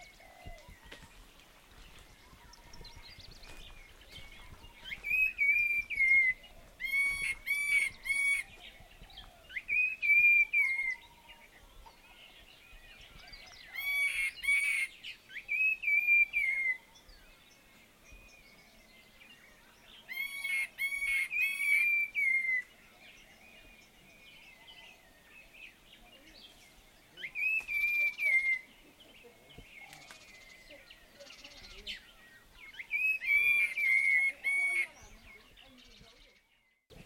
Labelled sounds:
Spectacled Barwing (Actinodura ramsayi)